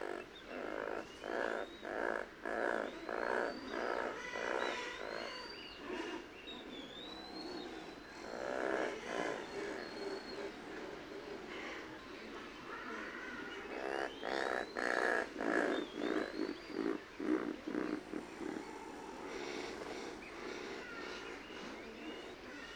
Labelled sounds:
Razorbill (Alca torda)
- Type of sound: call